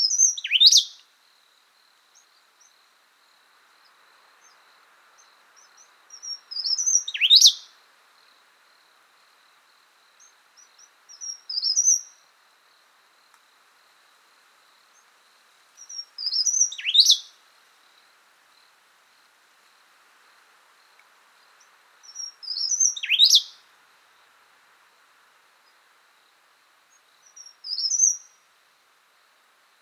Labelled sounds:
Isthmian Wren (Cantorchilus elutus)
- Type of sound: song